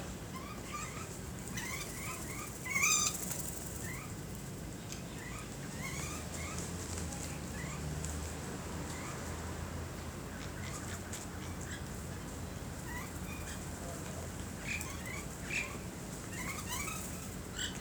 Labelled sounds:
Australian White Ibis (Threskiornis molucca)
- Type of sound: call